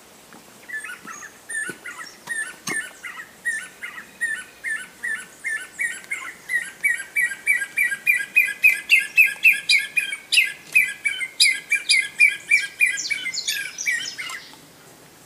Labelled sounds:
Black-fronted Nunbird (Monasa nigrifrons)
- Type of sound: song
- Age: adult
- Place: Itápolis, São Paulo, Brazil
- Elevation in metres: 480
- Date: 2021-01-30 07:10